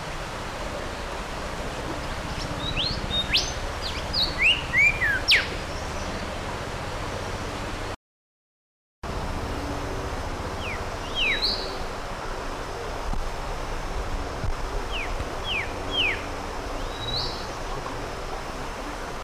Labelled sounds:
Black-headed Whistler (Pachycephala monacha)
- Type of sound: song